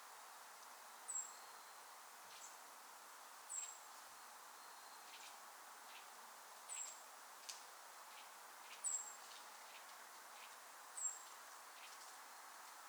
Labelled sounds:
Eurasian Treecreeper (Certhia familiaris)
- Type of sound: call
- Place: Hov, Uppsala, Uppsala län, Sweden
- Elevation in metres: 30
- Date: 2021-10-31 11:05